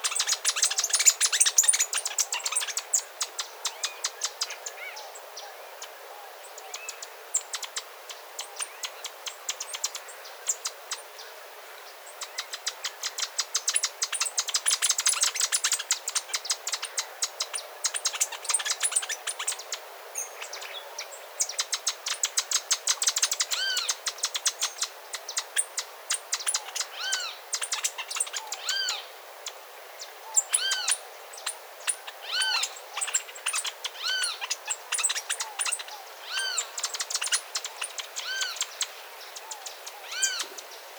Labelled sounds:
Stripe-headed Sparrow (Peucaea ruficauda)
- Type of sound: song